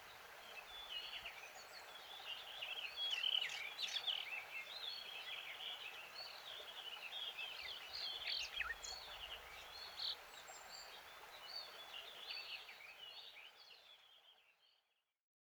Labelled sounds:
Blue Rock Thrush (Monticola solitarius)